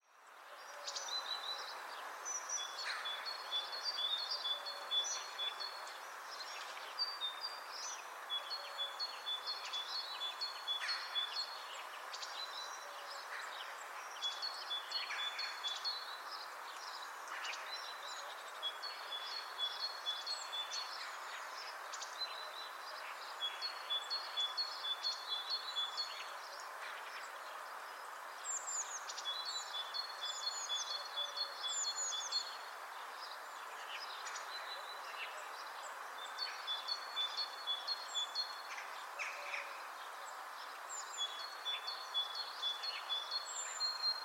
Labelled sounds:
Hawfinch (Coccothraustes coccothraustes)
- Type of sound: call
- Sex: male
- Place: Brederolaan, Eindhoven, Noord-Brabant, Netherlands
- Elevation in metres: 20
- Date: 2023-02-06 09:11